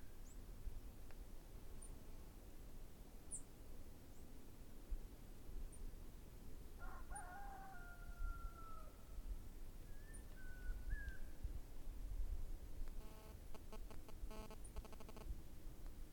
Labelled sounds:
Grey-browed Brushfinch (Arremon assimilis)